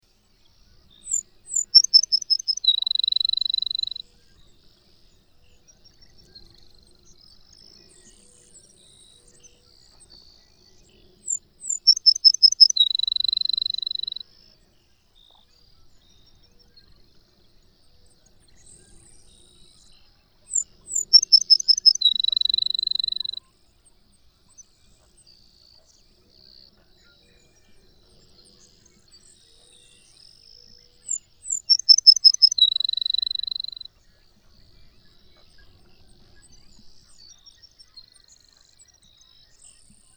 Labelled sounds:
Baird's Sparrow (Centronyx bairdii)
- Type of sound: song
- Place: Lostwood National Wildlife Refuge, Burke Co., North Dakota, United States
- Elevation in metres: 700
- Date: 2012-06-08 05:20